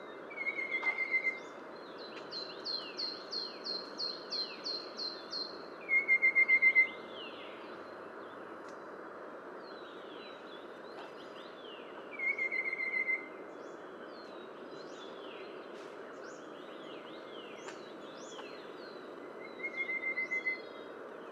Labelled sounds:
Rufous-capped Babbler (Cyanoderma ruficeps)
- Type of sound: song
- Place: Nanheng, Taiwan
- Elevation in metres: 1500
- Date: 2020-04-15 07:00